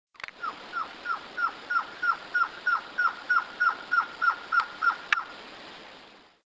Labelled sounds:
Surucua Trogon (Trogon surrucura)
- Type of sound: song
- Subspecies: surrucura
- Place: Eldorado, Mato Grosso do Sul state, Brazil
- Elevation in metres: 340
- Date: 2007-07-04 16:00